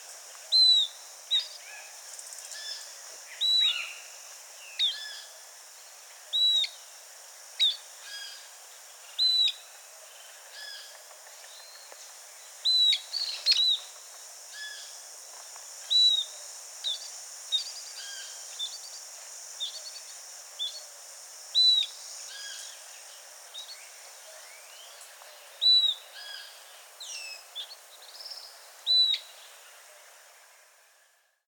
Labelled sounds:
Northern Beardless Tyrannulet (Camptostoma imberbe)
- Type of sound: call
- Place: La Ensenada Lodge, Puntarenas, Costa Rica
- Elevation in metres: 20
- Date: 2022-04-24 08:30